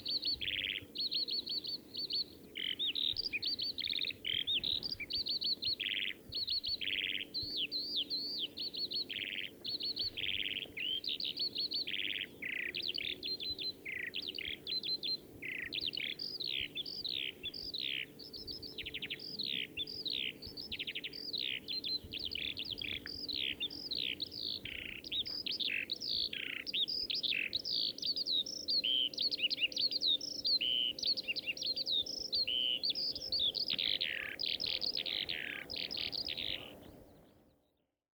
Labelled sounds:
Eurasian Skylark (Alauda arvensis)
- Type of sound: song